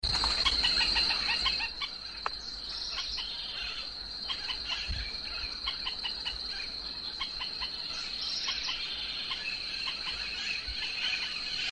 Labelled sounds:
Cabanis's Spinetail (Synallaxis cabanisi)
- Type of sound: call, song
- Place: near (below) Coroico, Bolivia
- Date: 2006-04-14 07:05